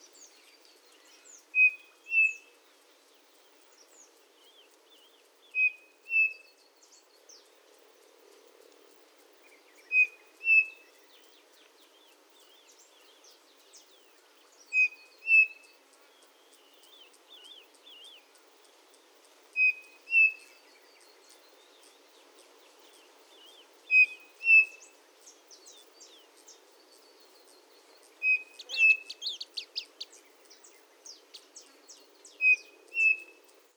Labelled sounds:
Striped Cuckoo (Tapera naevia)
- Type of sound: song
- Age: adult
- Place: Poções, State of Bahia, Brazil
- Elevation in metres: 800
- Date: 2023-01-10 10:23